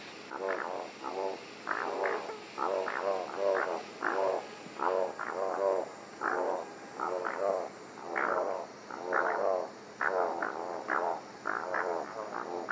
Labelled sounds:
Gould's Toucanet (Selenidera gouldii)
- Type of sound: calls